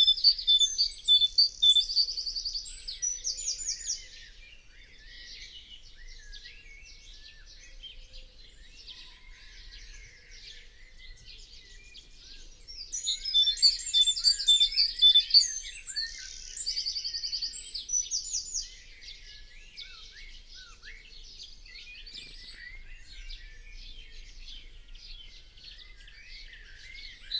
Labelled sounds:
Great Tit (Parus major)
- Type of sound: song